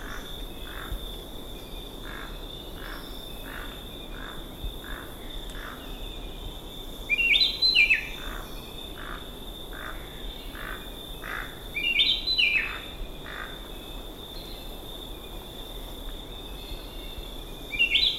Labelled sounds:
Grey-breasted Wood Wren (Henicorhina leucophrys)